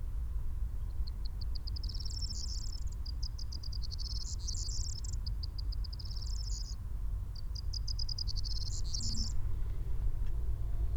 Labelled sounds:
Corn Bunting (Emberiza calandra)
- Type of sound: song
- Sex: male
- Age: adult
- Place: Ins, Canton Bern, Switzerland
- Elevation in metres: 430
- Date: 2023-04-30